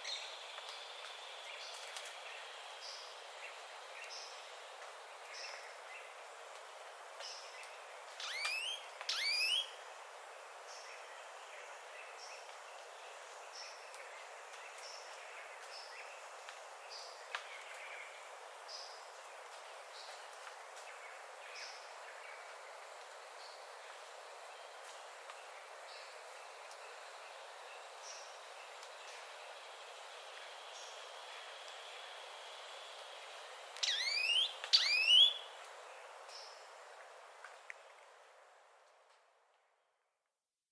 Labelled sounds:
Black-capped Foliage-gleaner (Philydor atricapillus)
- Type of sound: song